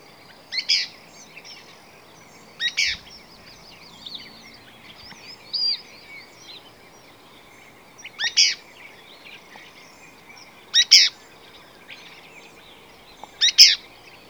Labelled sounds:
Pale-breasted Spinetail (Synallaxis albescens)
- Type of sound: aberrant, song
- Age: adult
- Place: Taratara, Venezuela
- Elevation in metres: 40
- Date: 2020-08-08 08:00